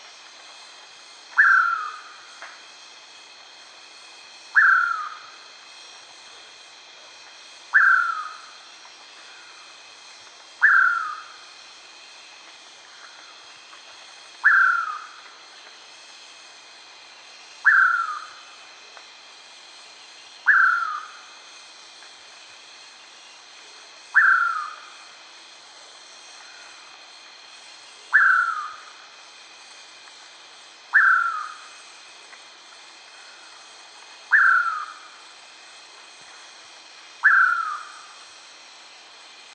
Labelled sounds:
Ocellated Poorwill (Nyctiphrynus ocellatus)
- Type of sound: song